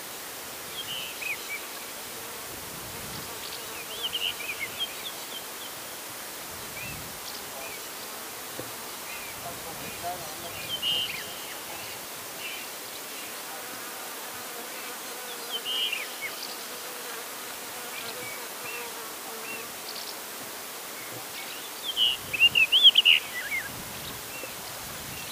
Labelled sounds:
Blue Rock Thrush (Monticola solitarius)
- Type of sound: song
- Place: Hoya de Huesca/Plana de Uesca (near Agüero), Huesca, Aragón, Spain
- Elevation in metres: 650
- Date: 2020-06-18 18:00